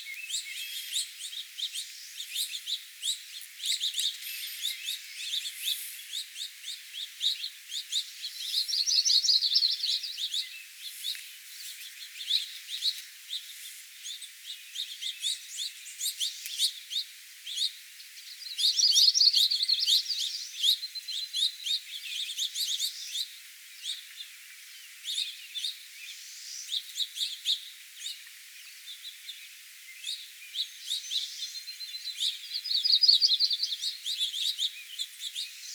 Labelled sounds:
Myrtle Warbler (Setophaga coronata)
- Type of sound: song